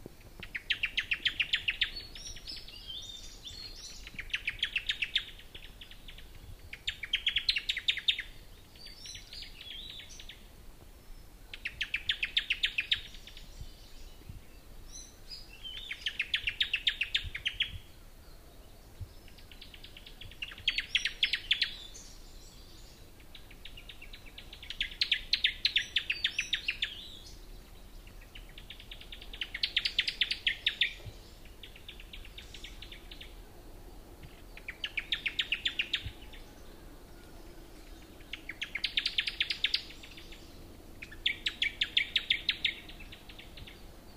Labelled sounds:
Common Newtonia (Newtonia brunneicauda)
- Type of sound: song
- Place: Ankarafantsika Nature Reserve, plateau, Madagascar
- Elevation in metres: 150
- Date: 2023-08-14 08:30